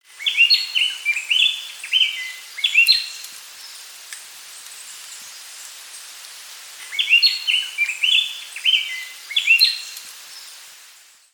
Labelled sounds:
Grey-breasted Wood Wren (Henicorhina leucophrys)
- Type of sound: song
- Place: Volcan Irazu National Park, Costa Rica
- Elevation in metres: 3400
- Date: 2019-07-14 08:00